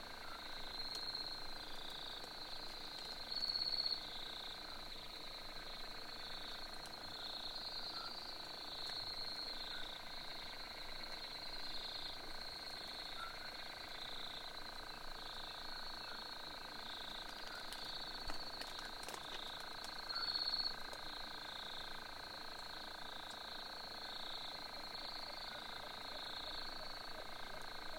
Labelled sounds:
Rufous-cheeked Nightjar (Caprimulgus rufigena)
- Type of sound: call